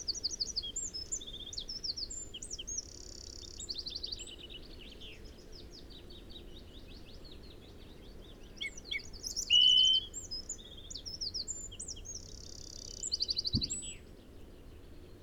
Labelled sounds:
Song Thrush (Turdus philomelos)
- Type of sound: song